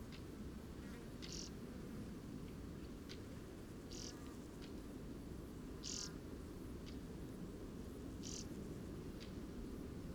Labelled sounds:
European Stonechat (Saxicola rubicola)